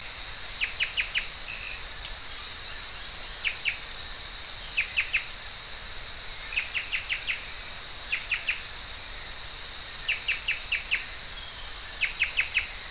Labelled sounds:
Rufous-margined Antwren (Herpsilochmus rufimarginatus)
- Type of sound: call
- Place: Boa Nova humid area, Bahia, Brazil
- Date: 2004-02-06 09:00
- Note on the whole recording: ID certainty 90%. (Archiv. tape 309 side A track 13 seq. C)